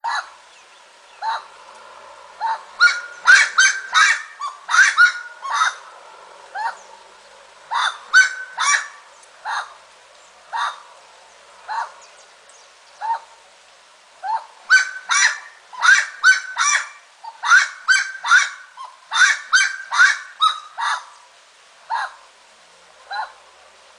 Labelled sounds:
Slaty-breasted Wood Rail (Aramides saracura)
- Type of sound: song
- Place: Vidal Ramos, Santa Catarina, Brazil
- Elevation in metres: 360
- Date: 2012-03-18 08:00